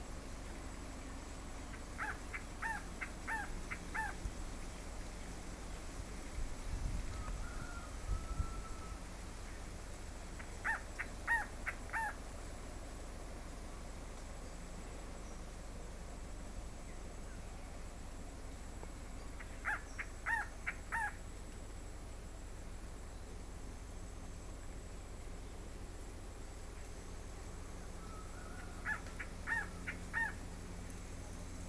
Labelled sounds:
Rio Branco Antbird (Cercomacra carbonaria)
- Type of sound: song